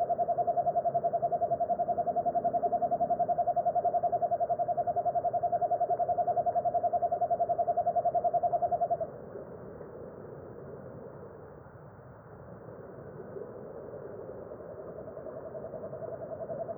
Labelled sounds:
Yungas Screech Owl (Megascops hoyi)
- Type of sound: call